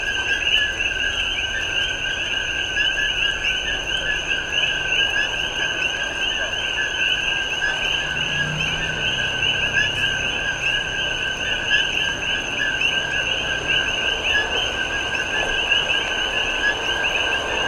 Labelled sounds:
Puerto Rican Coqui (Eleutherodactylus coqui)
- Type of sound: advertisement call
- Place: Hawaii, Big Island, Hilo University Camp, United States
- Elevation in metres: 20
- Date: 2017-08-17 21:46